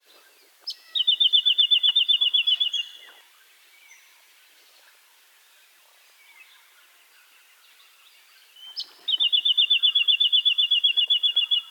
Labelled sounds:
Jacky Winter (Microeca fascinans)
- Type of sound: call, song
- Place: Glen Davis, New South Wales, Australia
- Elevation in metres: 280
- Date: 2016-10-29 06:30